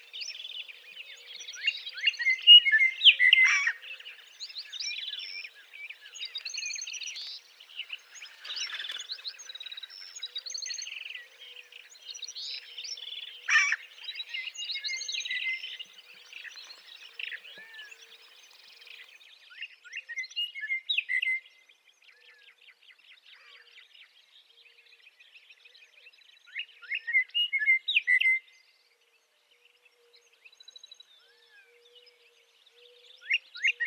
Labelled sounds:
Scott's Oriole (Icterus parisorum)
- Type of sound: dawn song